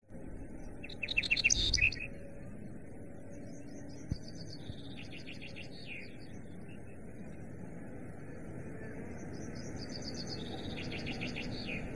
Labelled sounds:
Cinereous Bunting (Emberiza cineracea)
- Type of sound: song
- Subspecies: cineracea
- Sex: male
- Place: Ipsilou Monastery, Greece
- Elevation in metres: 450
- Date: 2013-05-02 08:30